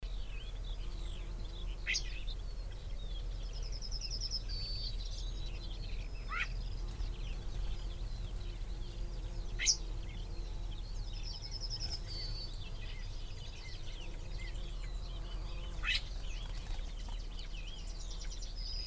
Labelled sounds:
Common Blackbird (Turdus merula)
- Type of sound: alarm call, call, flight call
- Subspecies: merula
- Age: adult, juvenile
- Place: Ryedale District (near Weaverthorpe), North Yorkshire, England, United Kingdom
- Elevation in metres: 90
- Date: 2020-07-15 06:41
- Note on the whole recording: Wren song ... dpa 4060s clipped to twigs to Zoom H5 ... not edited ... background noise ... taken from extended recording